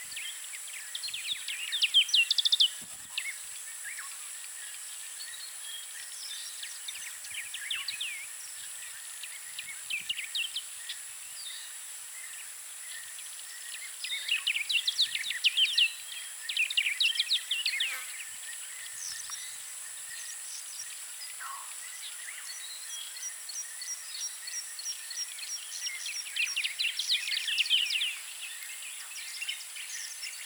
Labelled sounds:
Moustached Grass Warbler (Melocichla mentalis)
- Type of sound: call